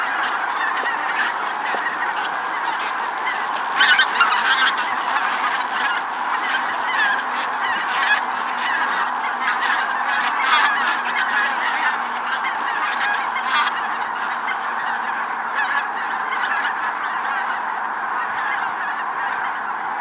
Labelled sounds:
Tundra Bean Goose (Anser serrirostris)
- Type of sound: call
- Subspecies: rossicus
- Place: Linumer Teiche, Ostprignitz-Ruppin (near Fehrbellin), Brandenburg, Germany
- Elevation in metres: 30
- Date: 2012-10-20 7:42
- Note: calls of a group flying over. Several tens of thousand geese roosting at this site at the time of recording. The geese heard in this recording are (almost) all Bean Geese. It is likely that most of them are Tundra Bean Geese, but the occurrance of Taiga Bean Geese in the same flock is possible. In the background the humming sound of about 50,000 cranes at their roost